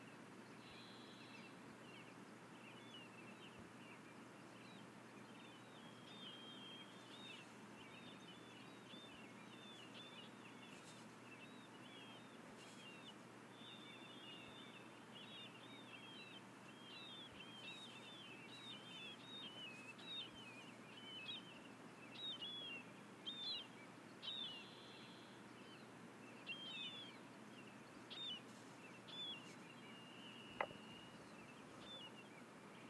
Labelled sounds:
Marbled Murrelet (Brachyramphus marmoratus)
- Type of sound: flight call
- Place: Redwood National and State Parks (near Orick), Humboldt County, California, United States
- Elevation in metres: 50
- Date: 2015-04-01 06:25
- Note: This 33 second recording captures a close flyby of at least two Marbled Murrelets. This recording has keers. This recording was made with an iPhone 5s with a Sennheiser shotgun microphone and Røde Rec application. This recording has not been edited in any manner but is a cut of a 10 minute recording